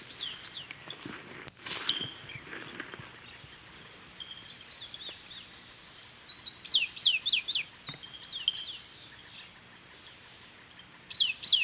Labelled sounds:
Yellow-breasted Brushfinch (Atlapetes latinuchus)
- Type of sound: song